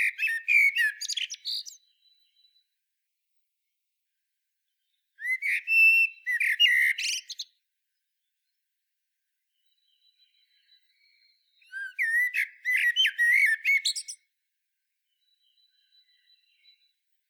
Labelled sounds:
Common Blackbird (Turdus merula)
- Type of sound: song